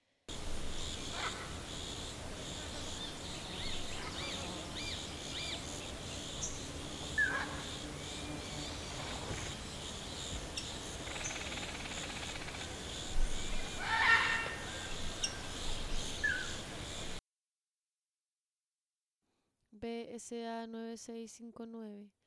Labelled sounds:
Military Macaw (Ara militaris)
- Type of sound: song
- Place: Ecoparque Los Besotes, Valledupar, Cesar, Colombia
- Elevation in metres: 500
- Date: 2002-07-11